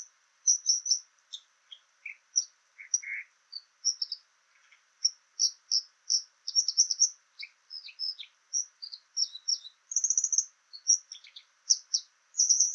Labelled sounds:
White-throated Dipper (Cinclus cinclus)
- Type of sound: song